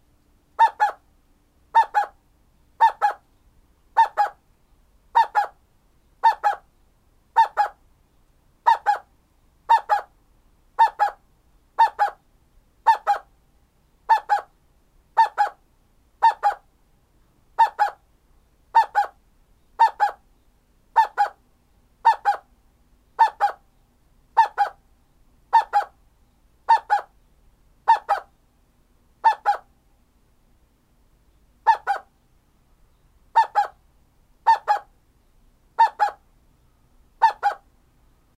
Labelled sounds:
Oriental Cuckoo (Cuculus optatus)
- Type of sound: song